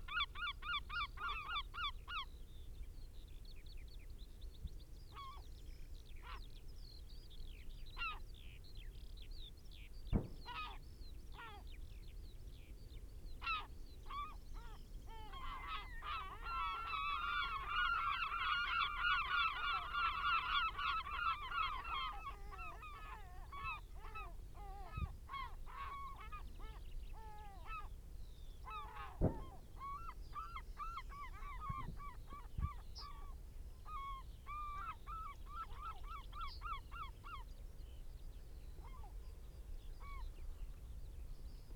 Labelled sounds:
European Herring Gull (Larus argentatus)